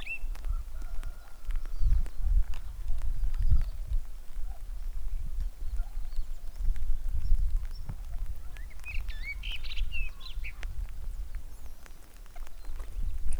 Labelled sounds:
Common Rock Thrush (Monticola saxatilis)
- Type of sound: call